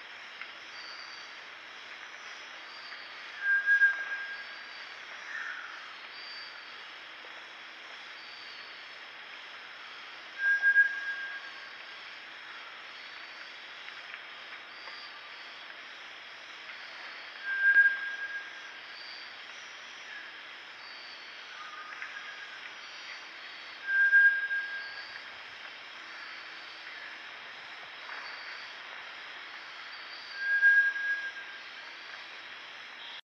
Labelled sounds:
Cinereous Tinamou (Crypturellus cinereus)
- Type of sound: song